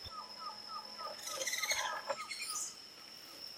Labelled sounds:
Sepia-capped Flycatcher (Leptopogon amaurocephalus)
- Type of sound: song
- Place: Sinop, Cascalheiras - Mato Grosso, Brazil
- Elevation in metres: 340
- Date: 2022-09-22 7:43